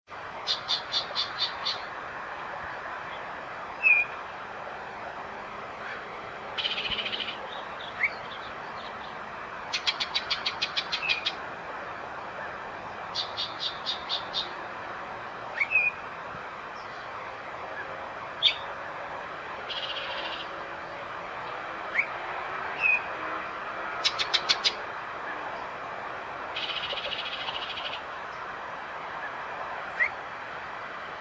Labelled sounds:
Yellow-breasted Chat (Icteria virens)
- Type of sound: imitation, song
- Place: Albuquerque, New Mexico along Rio Grande, United States
- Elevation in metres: 1520
- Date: 2011-07-29
- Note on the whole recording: Recorded along Rio Grande just south of I-40 on a bank with dense coyote willow and Russian olive thickets